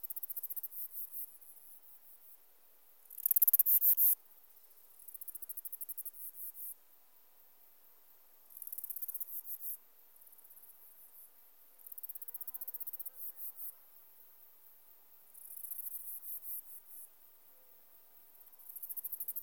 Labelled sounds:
Neocallicrania selligera
- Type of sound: calling song